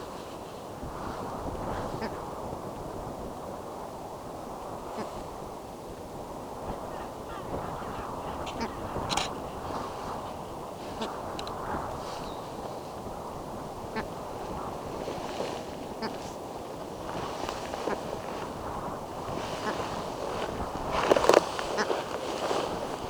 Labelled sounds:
Great Skua (Stercorarius skua)